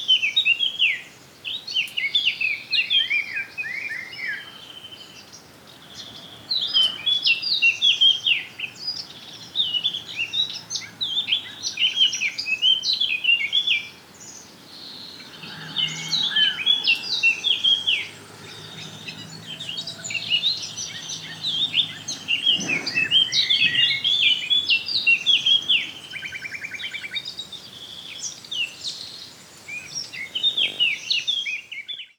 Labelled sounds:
Eurasian Blackcap (Sylvia atricapilla)
- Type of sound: song